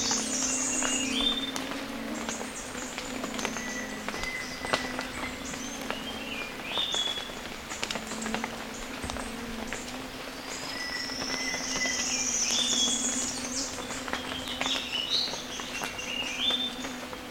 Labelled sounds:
Three-striped Warbler (Basileuterus tristriatus)